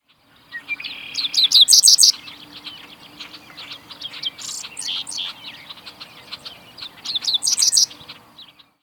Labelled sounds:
Dickcissel (Spiza americana)
- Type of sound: song
- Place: Dordt College Prairie, Sioux, IA, United States
- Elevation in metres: 425
- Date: 2011-07-03 06:19